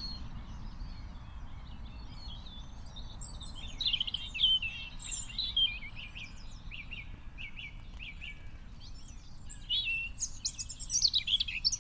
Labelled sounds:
European Robin (Erithacus rubecula)
- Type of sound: song